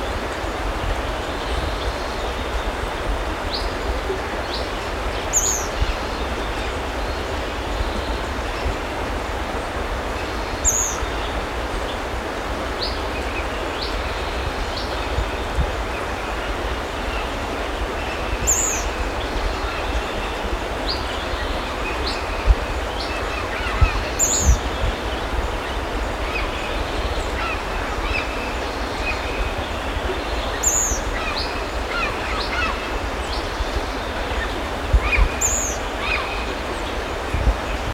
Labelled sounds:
Variegated Flycatcher (Empidonomus varius)
- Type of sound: call